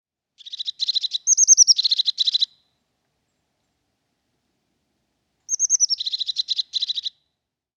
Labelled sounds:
European Crested Tit (Lophophanes cristatus)
- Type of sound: call
- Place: Bådahällan, Umeå Municipality, Västerbotten County, Sweden
- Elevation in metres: 0
- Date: 2023-04-03 08:00